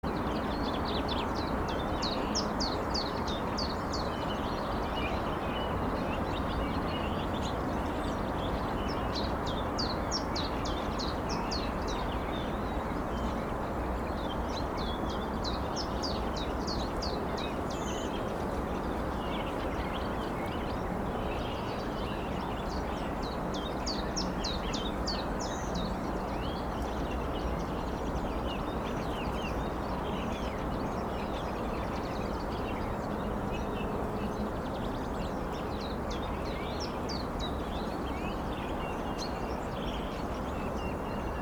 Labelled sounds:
Common Chiffchaff (Phylloscopus collybita)
- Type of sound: song
- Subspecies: abietinus
- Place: Cheboksary, gorod Cheboksary, Республика Чувашская - Чувашия, Russian Federation
- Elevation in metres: 190
- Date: 2020-04-15 10:00